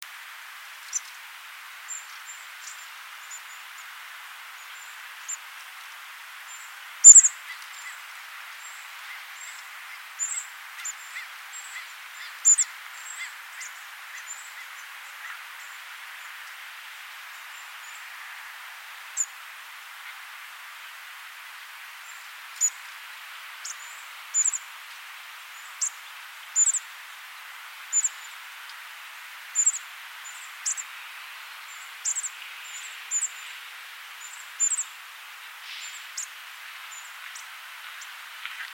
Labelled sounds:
American Bushtit (Psaltriparus minimus)
- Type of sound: call
- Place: Willamette Bluff, North Portland, Multnomah County, Oregon, United States
- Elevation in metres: 50
- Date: 2019-01-04 11:48